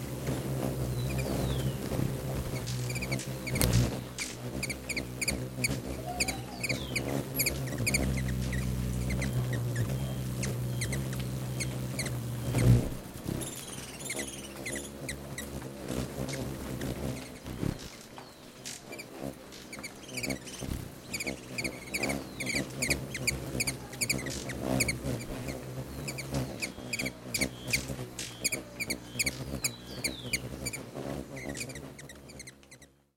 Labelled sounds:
White-booted Racket-tail (Ocreatus underwoodii)
- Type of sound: call